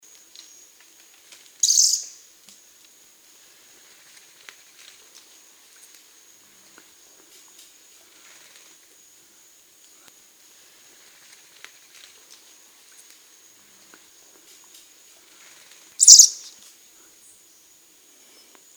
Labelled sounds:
Yellow-bellied Dacnis (Dacnis flaviventer)
- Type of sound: call
- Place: Cristalino Jungle Lodge, MT, Brazil
- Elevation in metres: 260
- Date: 2003-04-04 10:59
- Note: at fruiting tree at lodge, behind bungalows - natural call by a male - this call was always given in flight